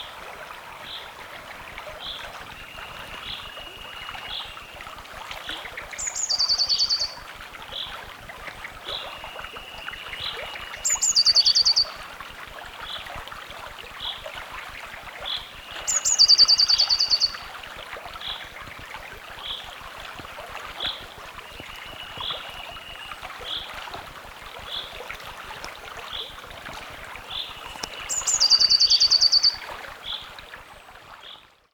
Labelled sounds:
Eurasian Blue Tit (Cyanistes caeruleus)
- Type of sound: song